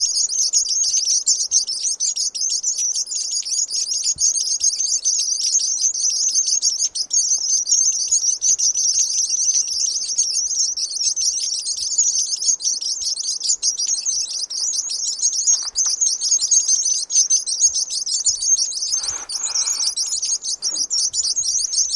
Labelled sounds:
Thorn-tailed Rayadito (Aphrastura spinicauda)
- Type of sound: alarm call
- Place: Hotel Lago de Grey, Torres de Paine, Ultima Esperanza, Región de Magallanes y de la Antártica Chilena, Chile
- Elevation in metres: 90
- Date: 2017-04-07 10:40
- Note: Heard at the edge of forest on the shore of Lago Grey in response to playback of an austral pygmy owl recording. Equipment: Sony PCM-M10 recorder and a Sennheiser ME67 microphone